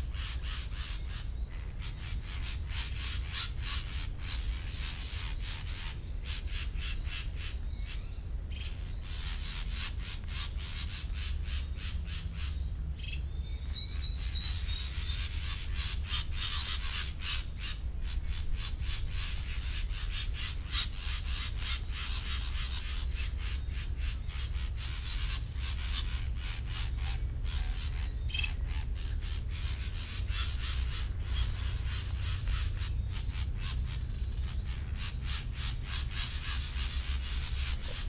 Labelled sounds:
Red-throated Ant Tanager (Habia fuscicauda)